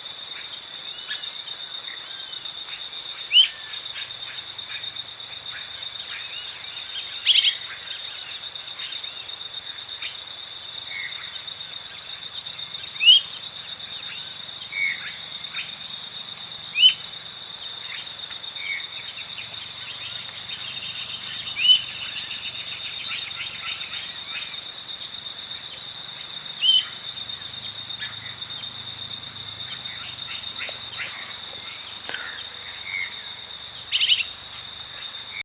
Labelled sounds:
Violaceous Euphonia (Euphonia violacea)
- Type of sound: song